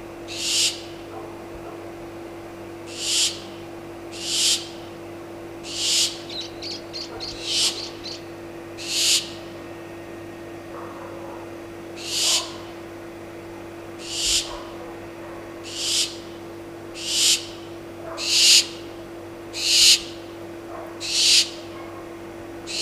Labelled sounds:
American Barn Owl (Tyto furcata)
- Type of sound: song